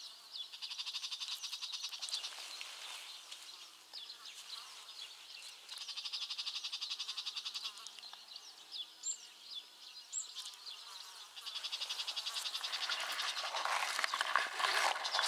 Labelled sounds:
Woodchat Shrike (Lanius senator)